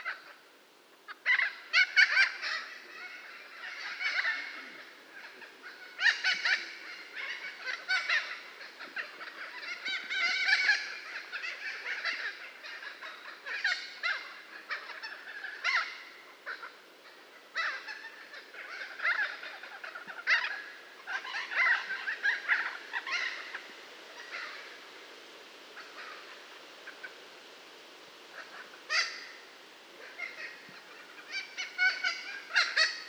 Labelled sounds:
Thick-billed Parrot (Rhynchopsitta pachyrhyncha)
- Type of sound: call